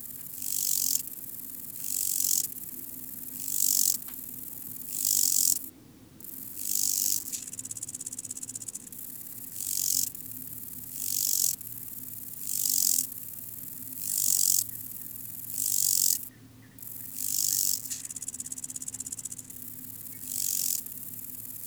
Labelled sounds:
Lesser Marsh Grasshopper (Chorthippus albomarginatus)
- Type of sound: courtship song